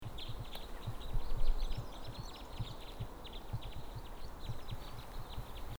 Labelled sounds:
Red Crossbill (Loxia curvirostra)
- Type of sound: call, flight call
- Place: Great Britain, Northamptonshire, England, United Kingdom
- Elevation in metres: 80
- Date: 2021-01-31 08:00
- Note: Mixed calls from flock of c40 birds in larches